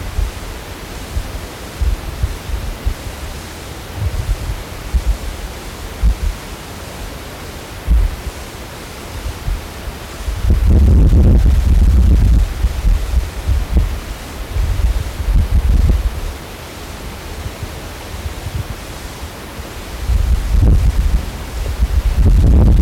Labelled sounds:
Hawaiian Petrel (Pterodroma sandwichensis)
- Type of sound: call